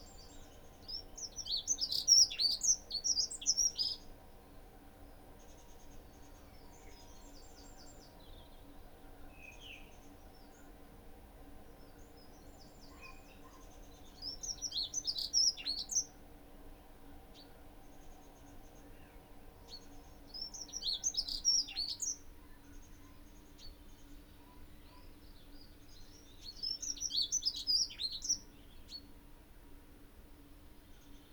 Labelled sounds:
Dunnock (Prunella modularis)
- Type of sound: song
- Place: Ryedale District (near Helperthorpe), North Yorkshire, England, United Kingdom
- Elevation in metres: 80
- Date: 2017-03-24 05:45